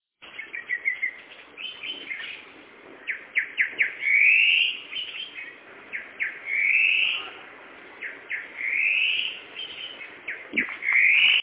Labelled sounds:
Blue-grey Saltator (Saltator coerulescens)
- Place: IRATI - PR - BRAZIL, Brazil
- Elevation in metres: 950
- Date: 2019-11-27 02:30
- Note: I edited the recording and cut a few moments of bird silence. The bird was on a tree, I couldn't see it